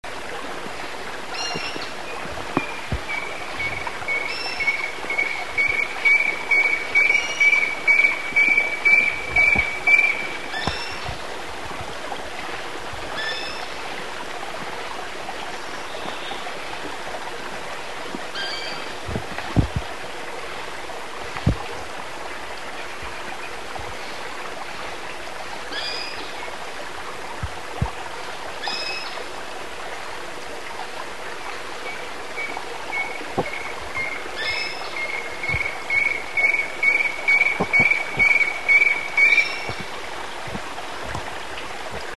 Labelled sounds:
Eared Quetzal (Euptilotis neoxenus)
- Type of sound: song?
- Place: Sra. Madre Occidental near Madera, Chihuahua, Mexico